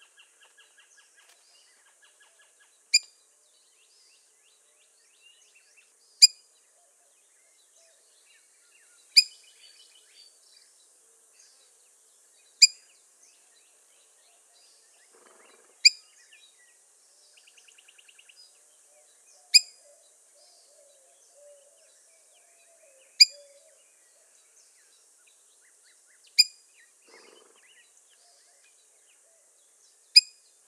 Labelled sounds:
Yellow Grosbeak (Pheucticus chrysopeplus)
- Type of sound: call